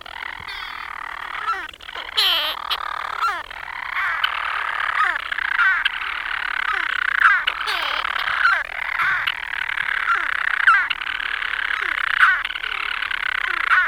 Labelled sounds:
European Storm Petrel (Hydrobates pelagicus)